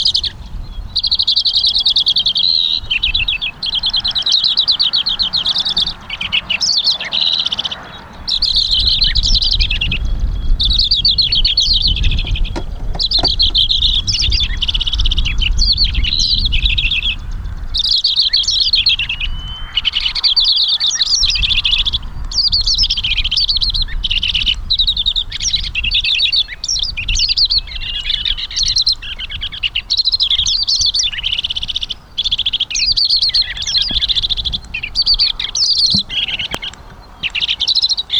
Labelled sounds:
Melodious Lark (Mirafra cheniana)